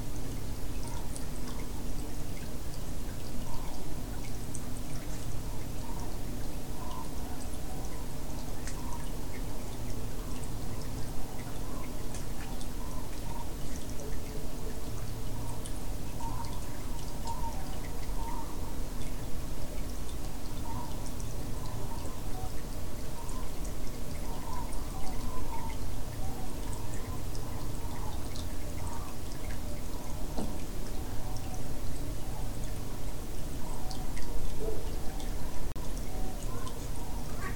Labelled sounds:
Common Crane (Grus grus)